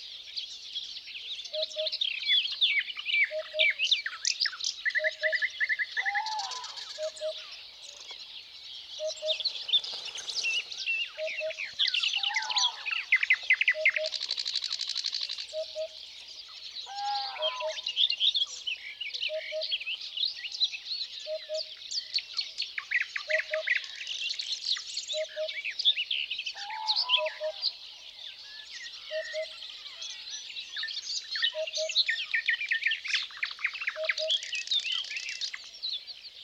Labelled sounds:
Eurasian Hoopoe (Upupa epops)
- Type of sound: song